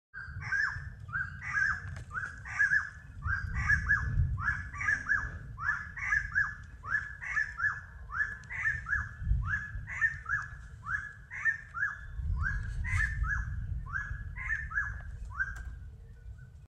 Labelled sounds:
Buffy-crowned Wood Partridge (Dendrortyx leucophrys)
- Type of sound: song
- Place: Miramundo, Chalatenango., El Salvador
- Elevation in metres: 2200
- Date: 2014-08-05 18:00